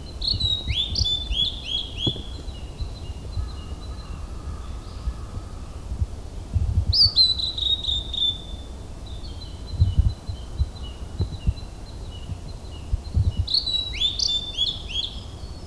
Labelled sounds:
Blue-and-white Flycatcher (Cyanoptila cyanomelana)
- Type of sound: song